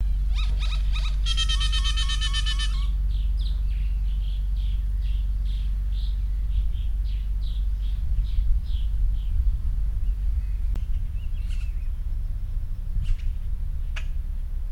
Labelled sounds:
Great-tailed Grackle (Quiscalus mexicanus)
- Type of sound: call, song
- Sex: male
- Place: Bijao Golf Club, Panama
- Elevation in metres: 30
- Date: 2017-04-22 08:43
- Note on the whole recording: Many of the variable songs of males of this species are here, edited from about 3 minutes of recording. In addition, a wing-flutter display can be heard at 1:25 and 1:30